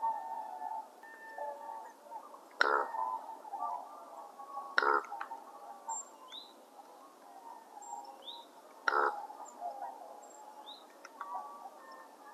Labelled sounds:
Northern Raven (Corvus corax)
- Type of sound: call